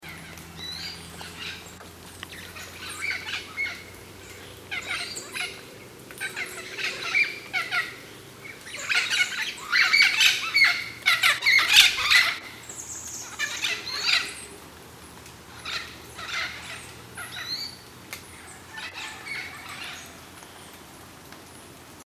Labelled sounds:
Scaly-naped Amazon (Amazona mercenarius)
- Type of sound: flight call
- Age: adult
- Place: Mindo, Pichincha, Ecuador
- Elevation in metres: 2050
- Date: 2020-03-17 08:30